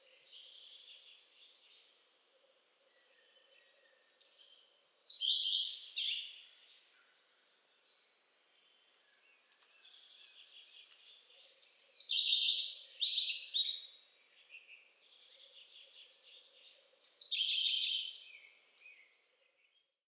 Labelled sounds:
Common Redstart (Phoenicurus phoenicurus)
- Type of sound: song